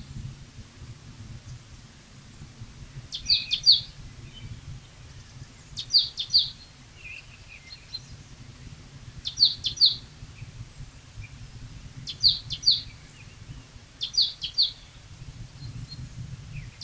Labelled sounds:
Great Tit (Parus major)
- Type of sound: subsong